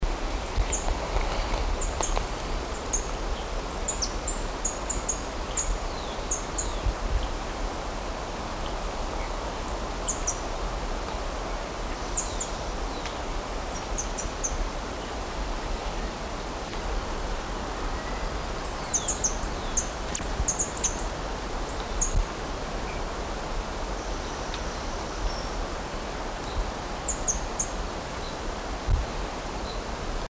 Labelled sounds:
Saffron-crowned Tanager (Tangara xanthocephala)
- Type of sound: call
- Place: Finca La Selva (Quebrada San Jose), sobre Toche, Cajamarca, Tolima, Colombia
- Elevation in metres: 2600
- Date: 1998-07-16 15:19